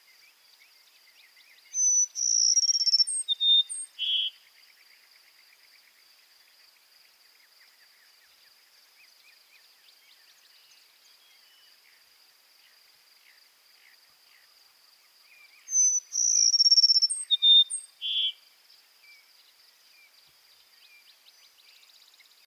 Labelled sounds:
Cassin's Sparrow (Peucaea cassinii)
- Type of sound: song